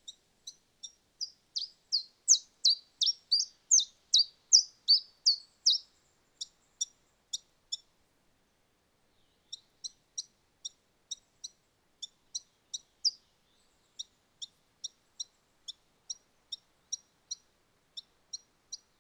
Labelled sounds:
Mountain Chiffchaff (Phylloscopus sindianus)